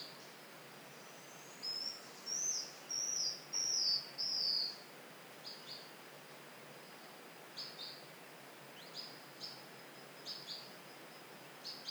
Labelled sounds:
Scaled Antbird (Drymophila squamata)
- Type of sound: song